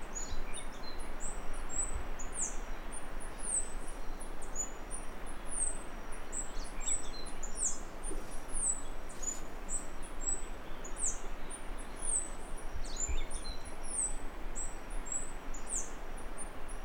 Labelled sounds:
Sierra Nevada Brushfinch (Arremon basilicus)